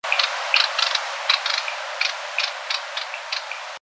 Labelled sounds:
Dark-fronted Babbler (Dumetia atriceps)
- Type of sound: alarm?
- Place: Horton Plains, Sri Lanka
- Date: 2000-03-02